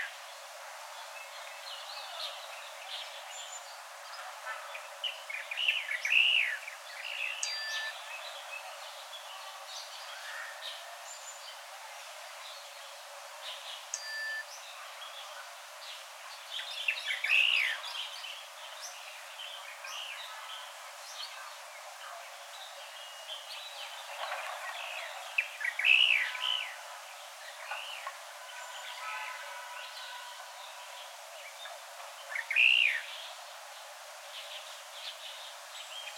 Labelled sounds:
Light-vented Bulbul (Pycnonotus sinensis)
- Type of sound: song